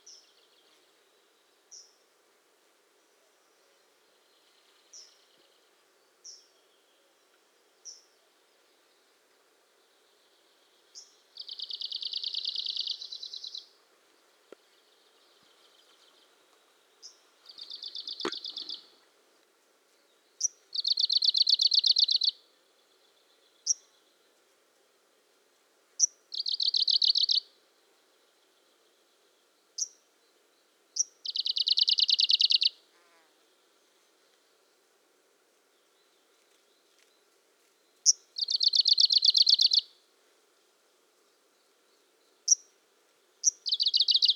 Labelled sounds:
Arctic Warbler (Phylloscopus borealis)